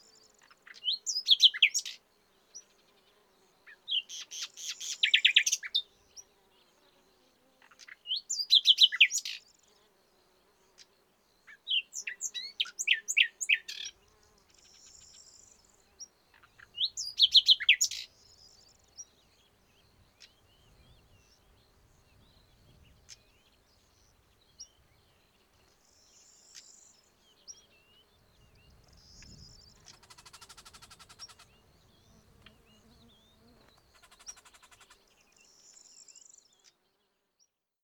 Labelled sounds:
Common Nightingale (Luscinia megarhynchos)